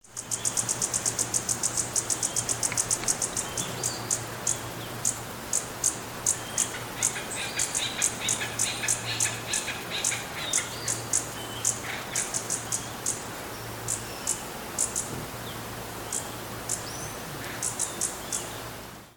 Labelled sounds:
Stripe-tailed Hummingbird (Eupherusa eximia)
- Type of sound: call
- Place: Sevegre Lodge, San Gerardo de Dota, Costa Rica
- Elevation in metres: 2200
- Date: 2019-07-16 08:00